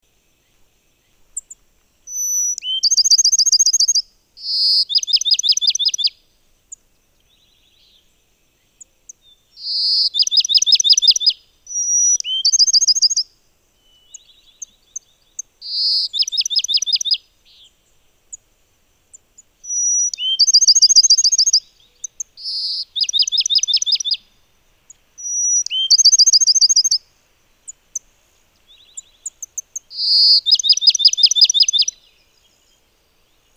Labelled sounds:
Bachman's Sparrow (Peucaea aestivalis)
- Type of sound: call, song
- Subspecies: aestivalis
- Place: Three Lakes WMA, Prairie Lakes Unit, Osceola Co., Florida, United States
- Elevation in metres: 20
- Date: 2012-05-20 20:00
- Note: natural vocalization; song in the evening from a bird singing part way up a tall pine tree. These evening singers were singing with shorter intervals between songs than daytime singers I encountered later